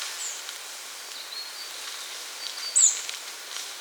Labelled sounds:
Olive-backed Pipit (Anthus hodgsoni)
- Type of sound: flight call
- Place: Murino, Slyudyansky District, Irkutskaya oblast', Russian Federation
- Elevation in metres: 460
- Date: 2019-06-19 14:00